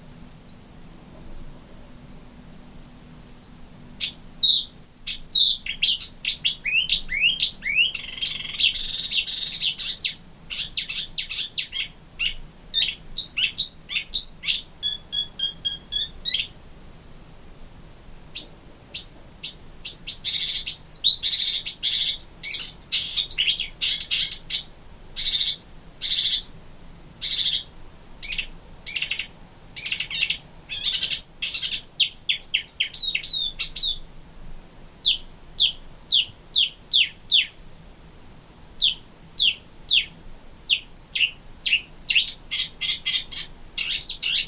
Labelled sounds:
Marsh Warbler (Acrocephalus palustris)
- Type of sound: song